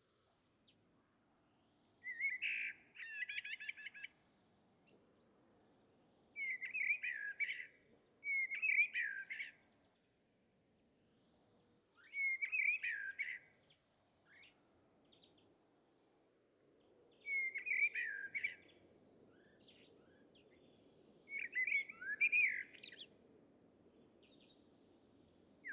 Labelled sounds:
Common Blackbird (Turdus merula)
- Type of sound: song